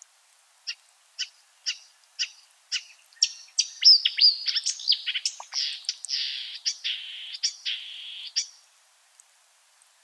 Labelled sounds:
Marsh Warbler (Acrocephalus palustris)
- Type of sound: song